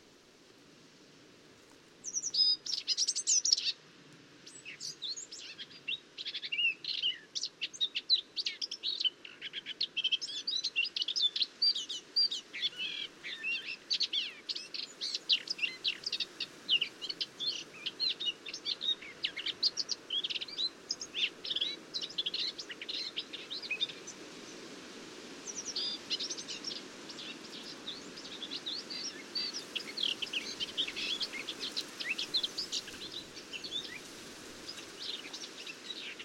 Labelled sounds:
Eurasian Blackcap (Sylvia atricapilla)
- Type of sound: song